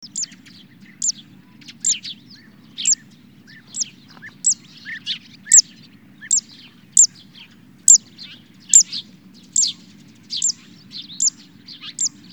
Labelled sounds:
Zitting Cisticola (Cisticola juncidis)
- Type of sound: song
- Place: Arles, Bouches-du-Rhone, Provence-Alpes-Côte d'Azur, France
- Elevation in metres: 0
- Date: 1995-05-01